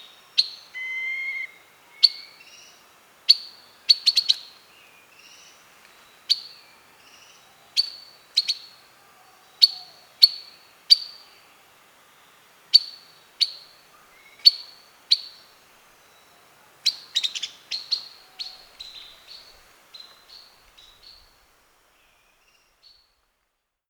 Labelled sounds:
Streaked Wren-Babbler (Gypsophila brevicaudata)
- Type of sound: alarm call